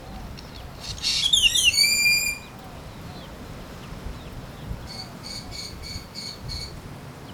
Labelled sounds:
Great-tailed Grackle (Quiscalus mexicanus)
- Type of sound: alarm call
- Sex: male
- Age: adult
- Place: Aldea de Miami, Tela., Honduras
- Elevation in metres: 10
- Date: 2020-01-26 12:30
- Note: Grabado con TASCAM DR 05